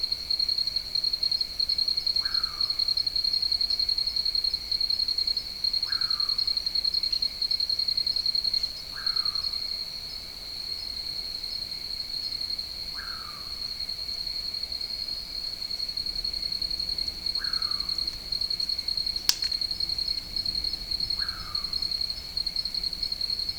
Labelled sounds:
Ocellated Poorwill (Nyctiphrynus ocellatus)
- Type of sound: song